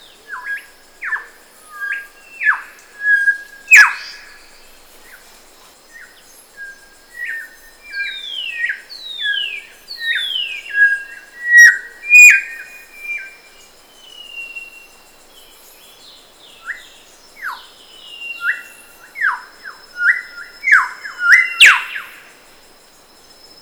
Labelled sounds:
Oriole Whistler (Pachycephala orioloides)
- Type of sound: song